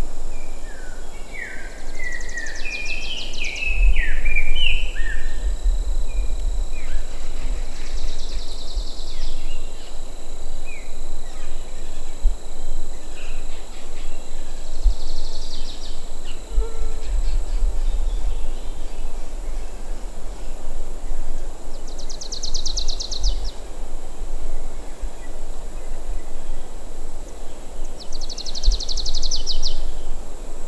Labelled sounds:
Grace's Warbler (Setophaga graciae)
- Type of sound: song